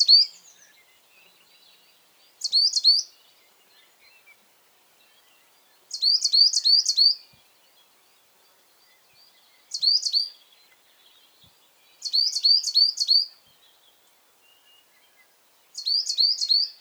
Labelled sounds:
Coal Tit (Periparus ater)
- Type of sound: song